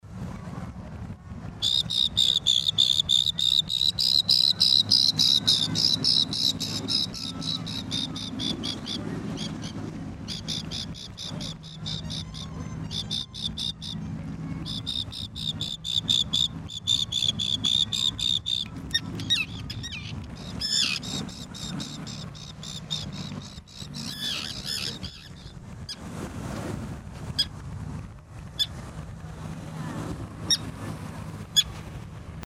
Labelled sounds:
Common Tern (Sterna hirundo)
- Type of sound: begging call, call
- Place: Manhattan, New York City, United States
- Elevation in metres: 0
- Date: 2014-08-01 16:30
- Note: habitat: city harbor behaviour: adult feeding a young bird